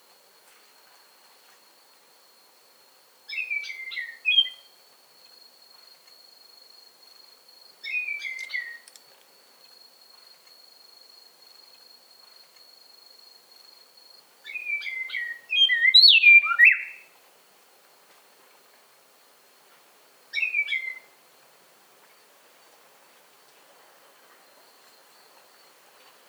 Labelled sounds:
Sooty-headed Wren (Pheugopedius spadix)
- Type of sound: song